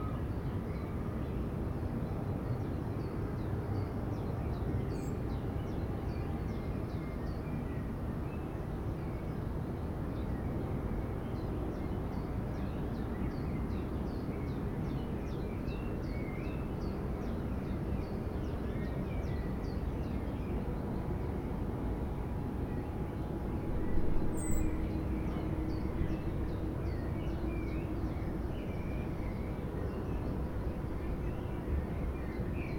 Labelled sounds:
Common Blackbird (Turdus merula)
- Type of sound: nocturnal flight call
- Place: Bodegraven, Bodegraven-Reeuwijk, Zuid-Holland, Netherlands
- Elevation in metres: 0
- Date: 2020-06-22 04:45